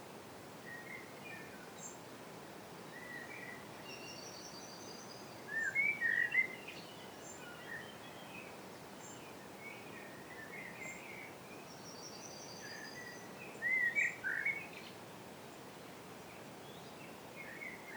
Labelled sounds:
Common Blackbird (Turdus merula)
- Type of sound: song